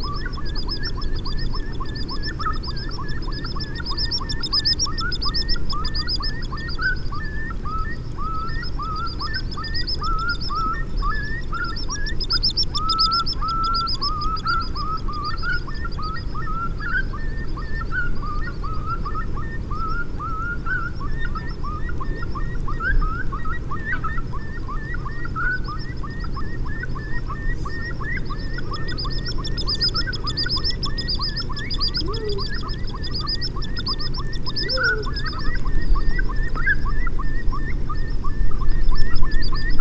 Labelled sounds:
Eurasian Curlew (Numenius arquata)